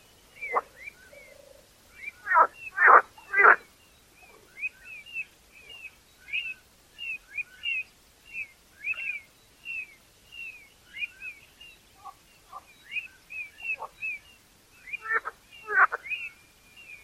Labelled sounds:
Little Ringed Plover (Charadrius dubius)